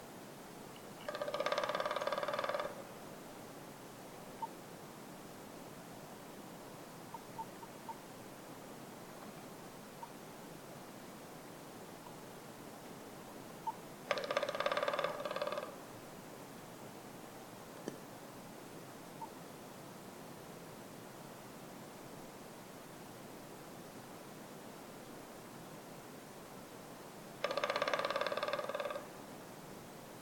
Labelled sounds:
Black Woodpecker (Dryocopus martius)
- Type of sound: drumming
- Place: Stolowe Mts. NP, Gmina Radków (near Radków), Powiat kłodzki, Województwo dolnośląskie, Poland
- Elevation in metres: 650
- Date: 2022-03-15 13:15